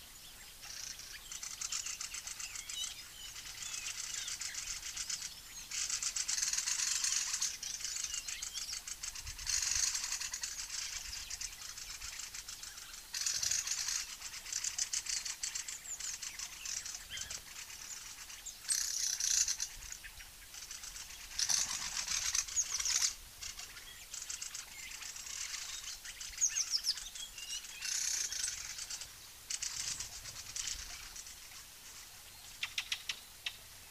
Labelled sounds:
Mistle Thrush (Turdus viscivorus)